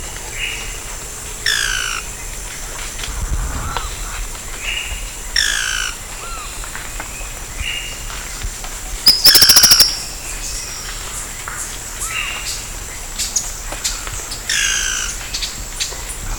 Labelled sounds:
Southern Bentbill (Oncostoma olivaceum)
- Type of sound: song
- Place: Pipeline Road, Colon, Panama
- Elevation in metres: 100
- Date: 2000-12-24